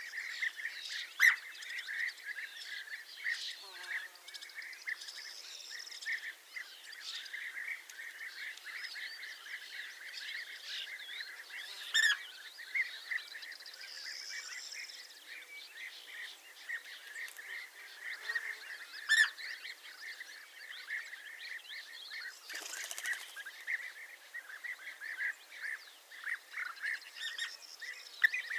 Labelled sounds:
European Bee-eater (Merops apiaster)